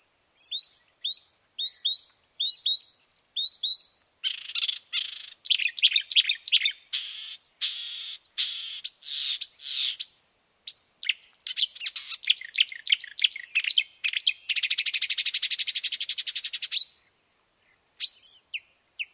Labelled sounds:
Marsh Warbler (Acrocephalus palustris)